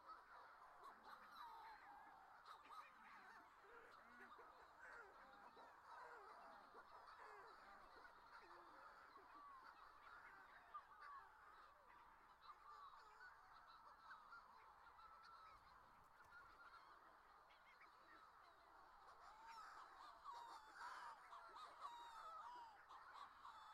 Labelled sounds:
Manx Shearwater (Puffinus puffinus)